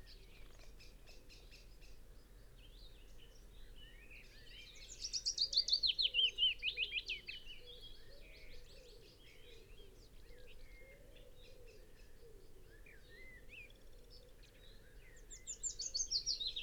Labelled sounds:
Willow Warbler (Phylloscopus trochilus)
- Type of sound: song